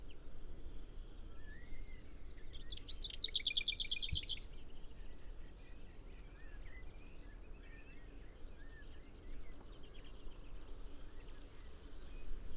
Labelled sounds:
Lesser Whitethroat (Curruca curruca)
- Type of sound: song
- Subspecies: curruca
- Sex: male
- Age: adult
- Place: Ryedale District (near Helperthorpe), North Yorkshire, England, United Kingdom
- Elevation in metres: 80
- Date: 2020-05-13 08:01